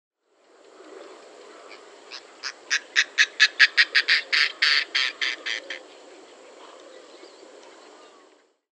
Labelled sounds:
Oriental Darter (Anhinga melanogaster)
- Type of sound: call
- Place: Tissamaharama area, Sri Lanka
- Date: 2016-03-27 17:30